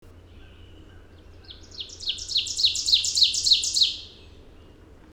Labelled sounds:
Ovenbird (Seiurus aurocapilla)
- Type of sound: song
- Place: Kettle Moraine State Park, South Unit, Waukesha Co., Wisconsin, United States
- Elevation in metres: 308
- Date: 2009-06-04 09:00